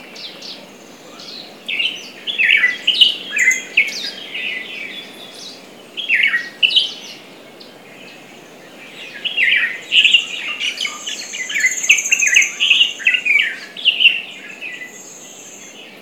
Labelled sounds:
Red-whiskered Bulbul (Pycnonotus jocosus)
- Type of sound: song